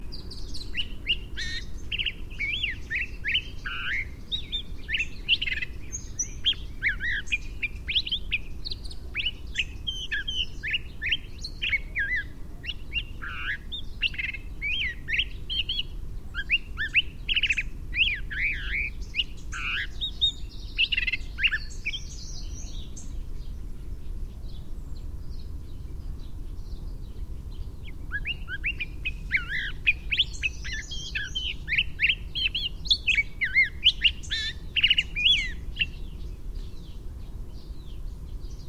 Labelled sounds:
Curve-billed Thrasher (Toxostoma curvirostre)
- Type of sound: song
- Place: Mx, Distrito Federal, Lomas de Bezares, Calle Colina, Mexico
- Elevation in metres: 2400
- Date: 2014-02-09 10:00